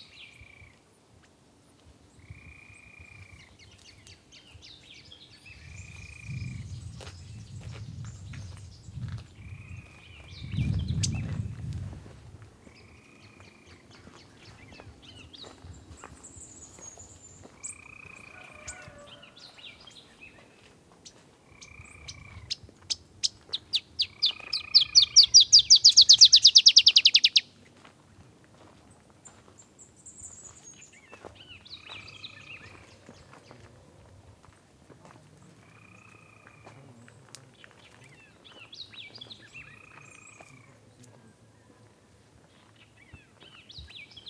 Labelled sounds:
Black-crested Warbler (Myiothlypis nigrocristata)